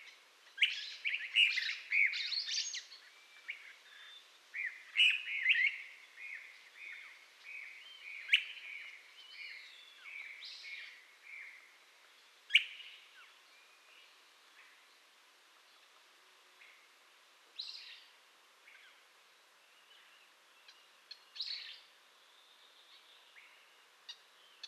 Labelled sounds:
Sulphur-bellied Flycatcher (Myiodynastes luteiventris)